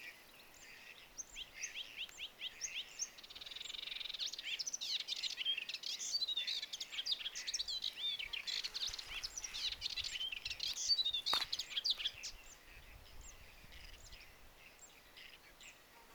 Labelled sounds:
Melodious Warbler (Hippolais polyglotta)
- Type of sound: song